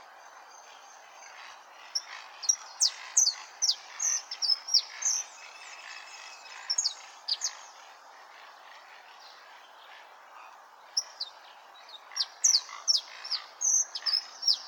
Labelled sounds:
Saffron Finch (Sicalis flaveola)
- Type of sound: song
- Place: Costa del Este, near Panama City, Panama
- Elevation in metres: 0
- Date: 2020-05-26 08:25